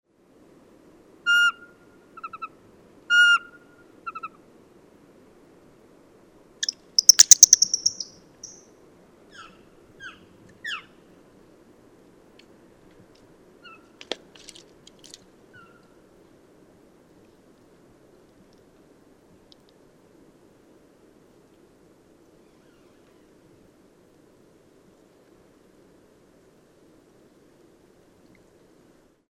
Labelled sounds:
Eurasian Pygmy Owl (Glaucidium passerinum)
- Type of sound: alarm call, song
- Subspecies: passerinum
- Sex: male
- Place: Gmina Bircza (near Bircza), przemyski, Województwo podkarpackie, Poland
- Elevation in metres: 280
- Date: 2017-03-11 18:50
- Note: Male of Pygmey Owl attacked by male of Tawny Owl